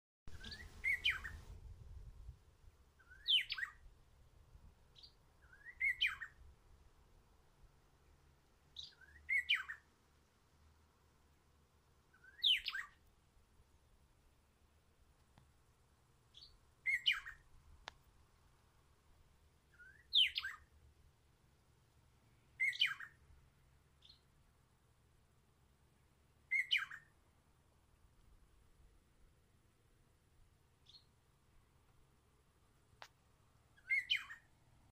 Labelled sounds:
Rosy Thrush-tanager (Rhodinocichla rosea)
- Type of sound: song
- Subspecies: harterti
- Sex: male
- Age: adult
- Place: Girardot, Girardot, Cundinamarca, Colombia
- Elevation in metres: 280
- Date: 2020-01-17 06:18